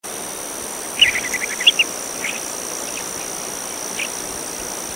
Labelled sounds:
Lesser Yellowlegs (Tringa flavipes)
- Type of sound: call
- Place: Aguas Calientas, Jujuy, Argentina
- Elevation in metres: 1600
- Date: 2009-03-14
- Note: The hot springs here really stunk but there were several of these birds here. Odd flight call?